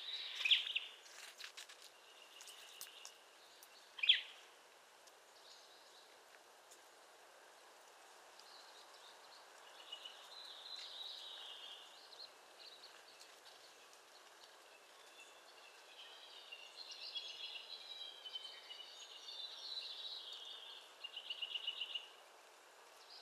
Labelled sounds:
Grey Silky-flycatcher (Ptiliogonys cinereus)
- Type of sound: call